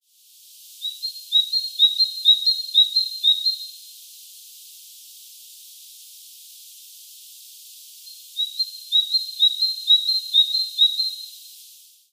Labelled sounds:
Great Tit (Parus major)
- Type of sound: song
- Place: Riesewohld, Dithmarschen, Schleswig-Holstein, Germany
- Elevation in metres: 30
- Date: 2011-02-10